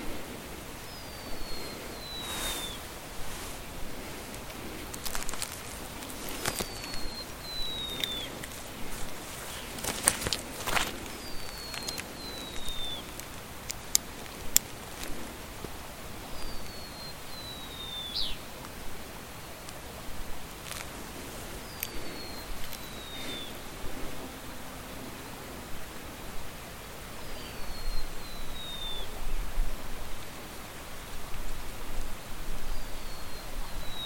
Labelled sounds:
Buff-breasted Mountain Tanager (Dubusia taeniata)
- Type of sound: song